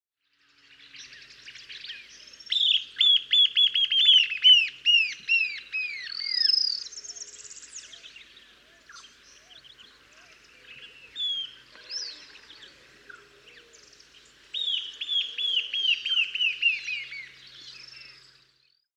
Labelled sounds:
Narrow-billed Woodcreeper (Lepidocolaptes angustirostris)